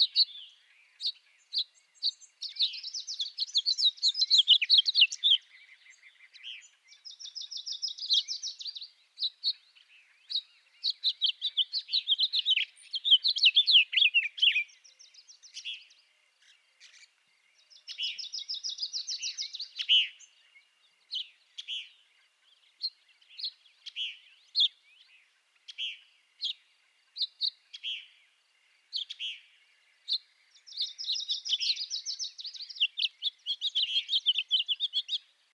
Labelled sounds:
House Finch (Haemorhous mexicanus)